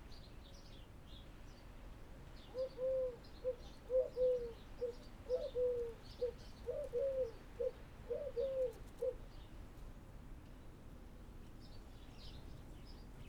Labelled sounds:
Eurasian Collared Dove (Streptopelia decaocto)